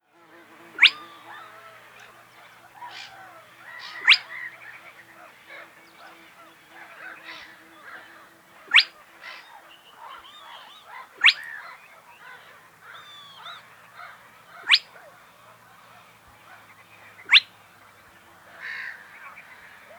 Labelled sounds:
Spotted Crake (Porzana porzana)
- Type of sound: song
- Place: Neeracherried ZH, Switzerland
- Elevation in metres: 400
- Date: 2020-04-26 09:10